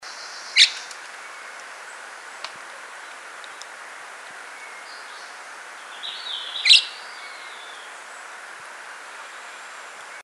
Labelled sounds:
Daurian Starling (Agropsar sturninus)
- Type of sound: call
- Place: Wu Yi-Peng, Sichuan, China
- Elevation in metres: 2550
- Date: 2006-04-26 09:00